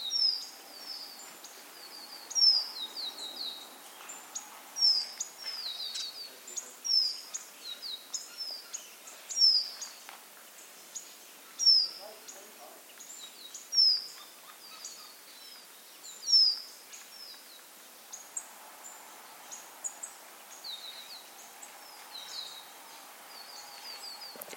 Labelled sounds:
Scrub Euphonia (Euphonia affinis)
- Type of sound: call
- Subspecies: godmani
- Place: Cañón Cieneguilla, Alamos, Sonora, Mexico
- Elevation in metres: 550
- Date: 2015-12-20 08:10
- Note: 90% certain main call is this species. Same flock (~20 individuals in area) but different individuals as XC302615, XC302613, and XC302616 Nice area of Tropical deciduous forest. High pass filter ran and amplified